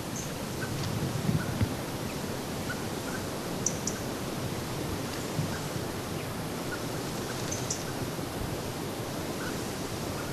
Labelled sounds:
European Robin (Erithacus rubecula)
- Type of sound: call